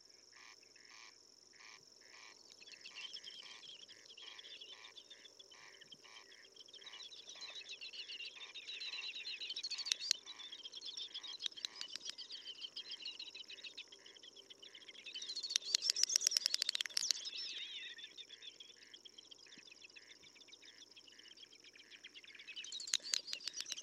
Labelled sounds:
Great Snipe (Gallinago media)